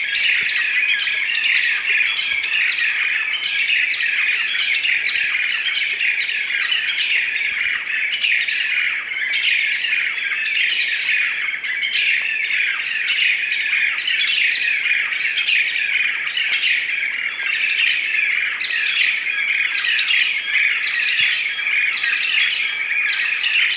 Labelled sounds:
Black Nunbird (Monasa atra)
- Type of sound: song